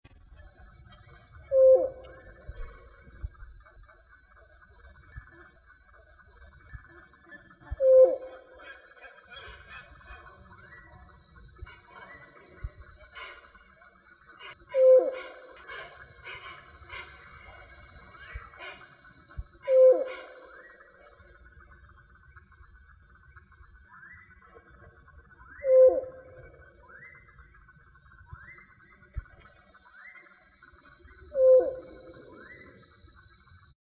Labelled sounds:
Zigzag Heron (Zebrilus undulatus)
- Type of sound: song
- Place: Garimpinho, Araguaína, TO, Brazil
- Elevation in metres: 190
- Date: 2013-11-24 05:00